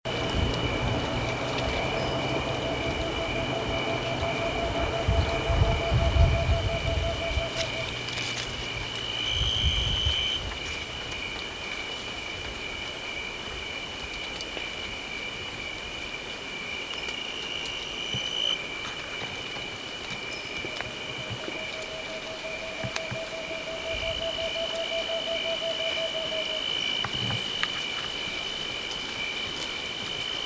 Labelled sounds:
Cloud-forest Screech Owl (Megascops marshalli)
- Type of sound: song
- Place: Pampa Grande, Santa Cruz, Bolivia
- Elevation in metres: 1800
- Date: 2017-10-19 19:00